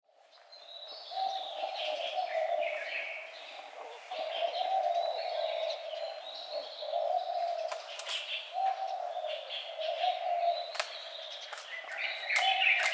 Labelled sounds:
Spotted Dove (Spilopelia chinensis)
- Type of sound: song, wing beats
- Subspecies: chinensis
- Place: Tianlin Community, Shanghai, China
- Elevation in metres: 10
- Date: 2022-03-23 06:00